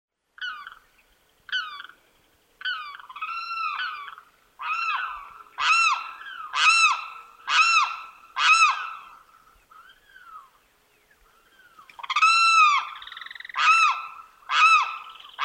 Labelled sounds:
Limpkin (Aramus guarauna)
- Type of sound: call
- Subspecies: guarauna
- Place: Laguna del dique Itiyuro (rio Carapari), Tartagal, Salta, Argentina